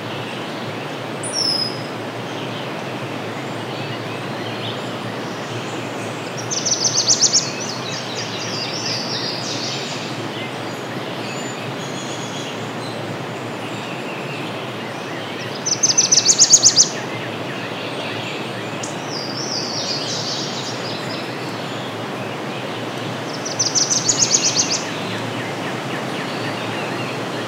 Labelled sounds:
Wilson's Warbler (Cardellina pusilla)
- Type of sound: song